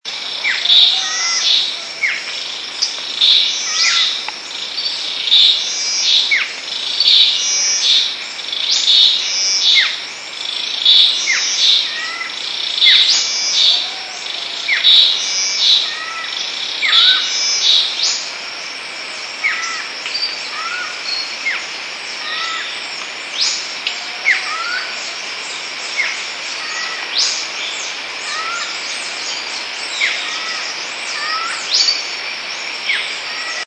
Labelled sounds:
Plain Antvireo (Dysithamnus mentalis)
- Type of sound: call
- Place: Engenho Jussará, Gravatá, Pernambuco, Brazil
- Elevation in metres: 700
- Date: 2005-04-13 08:50